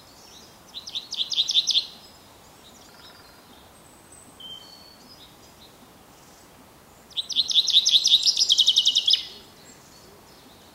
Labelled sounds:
Common Chaffinch (Fringilla coelebs)
- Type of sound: song